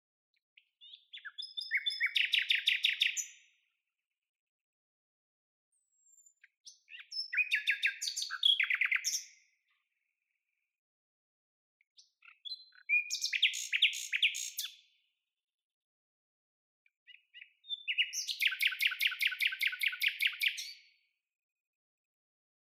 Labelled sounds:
Common Nightingale (Luscinia megarhynchos)
- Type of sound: song